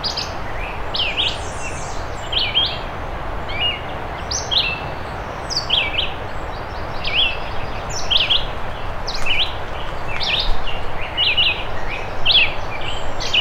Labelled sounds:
Red-eyed Vireo (Vireo olivaceus)
- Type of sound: song